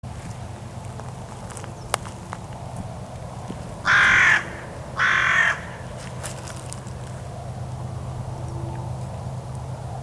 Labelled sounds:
Carrion Crow (Corvus corone)
- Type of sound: call
- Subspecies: orientalis
- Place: Shieli District, Kyzylorda Province, Kazakhstan
- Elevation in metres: 140
- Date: 2014-05-02 06:00